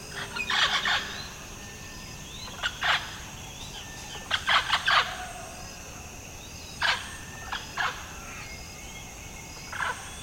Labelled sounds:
Southern Mealy Amazon (Amazona farinosa)
- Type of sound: song
- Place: Floresta Estadual do Antimary - Sena Madureira, Acre, Brazil
- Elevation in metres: 200
- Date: 2017-11-16 06:25